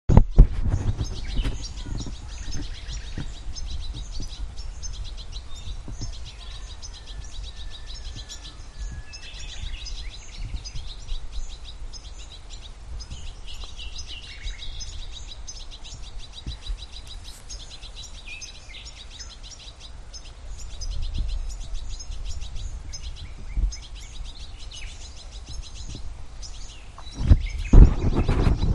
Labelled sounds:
European Goldfinch (Carduelis carduelis)
- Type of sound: begging call
- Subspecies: parva
- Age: juvenile
- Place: corredor verde del guadiamar, sevilla, andalucía, Spain
- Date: 2014-06-02
- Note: A river with aquatic vegetation and a variated forest near it. Un río con remansos lleno de vegetación palustre y con bosque galería y bosque mediterráneo variado a su alrededor